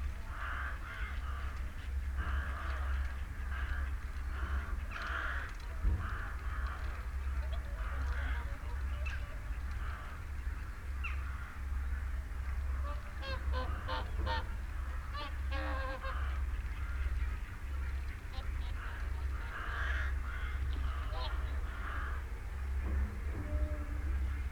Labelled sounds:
Rook (Corvus frugilegus)